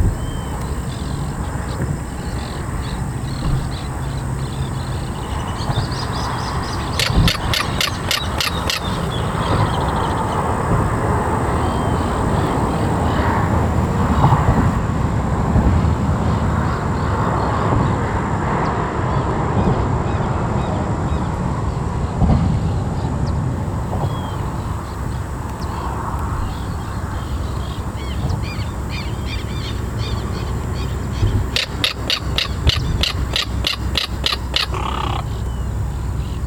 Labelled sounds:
Crested Caracara (Caracara plancus)